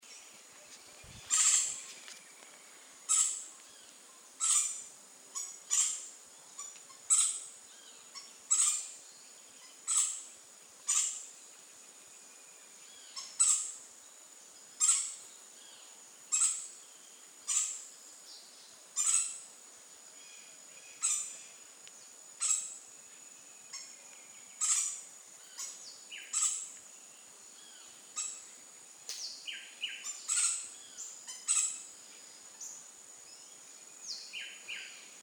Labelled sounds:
Crimson-crested Woodpecker (Campephilus melanoleucos)
- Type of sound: song
- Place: Finca San Jorge, Morelia/Caquetá, Colombia
- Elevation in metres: 240
- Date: 2021-11-13 17:00